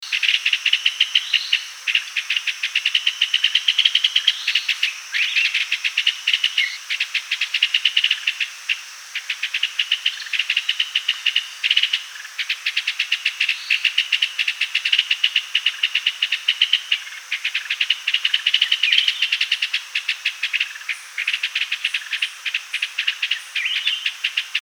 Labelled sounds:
Flavescent Bulbul (Pycnonotus flavescens)
- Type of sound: call
- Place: Kaeng Krachan National Park, Panoen Thung Campsite, Thailand
- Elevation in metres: 950
- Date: 2012-03-13